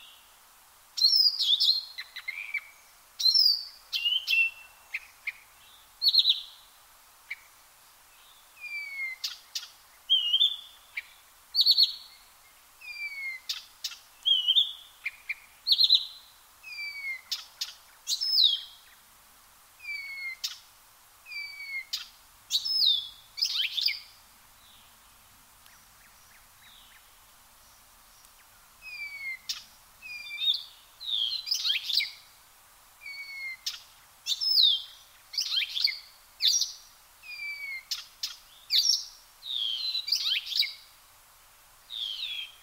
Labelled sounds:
Blyth's Reed Warbler (Acrocephalus dumetorum)